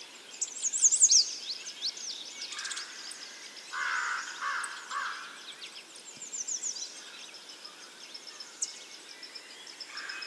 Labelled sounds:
American Redstart (Setophaga ruticilla)
- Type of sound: song